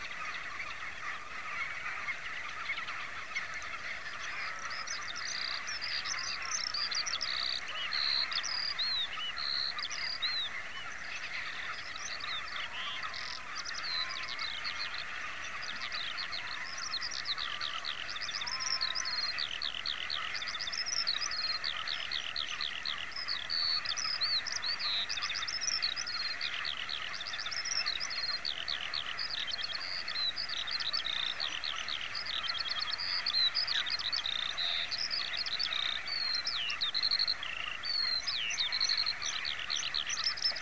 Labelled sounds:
Eurasian Skylark (Alauda arvensis)
- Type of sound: song
- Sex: male
- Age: adult
- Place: Tacumshin Lake (East End), County Wexford, Ireland
- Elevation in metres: 0
- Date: 2024-04-19 19:00